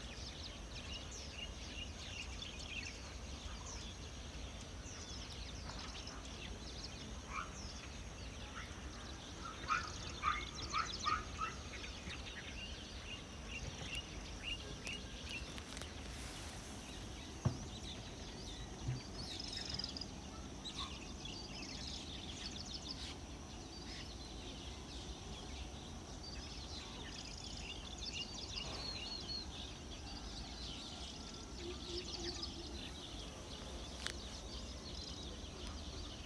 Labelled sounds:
Pallas's Grasshopper Warbler (Helopsaltes certhiola)
- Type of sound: song